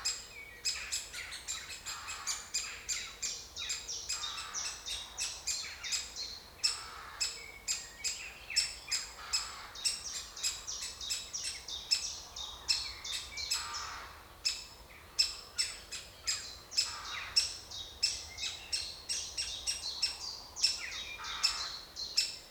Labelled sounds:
Great Spotted Woodpecker (Dendrocopos major)